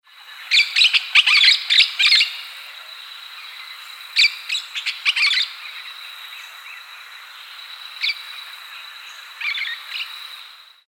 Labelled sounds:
Pileated Parrot (Pionopsitta pileata)
- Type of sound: song
- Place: Muxfeldt, Alto Parana, Paraguay
- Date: 2001-10-26